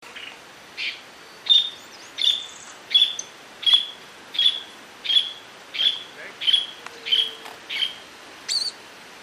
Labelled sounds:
Orange-breasted Thornbird (Phacellodomus ferrugineigula)
- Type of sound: song
- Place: Araranguá, Araranguá, Santa Catarina, Brazil
- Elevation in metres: 10
- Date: 2011-08-20 09:00